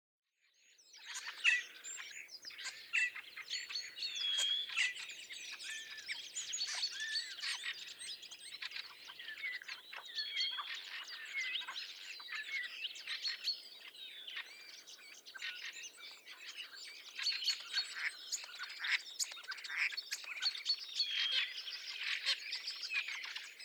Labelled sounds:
Common Starling (Sturnus vulgaris)
- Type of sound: song
- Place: Helgøya, Ringsaker, Hedmark, Norway
- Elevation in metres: 280
- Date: 2016-04-24 05:40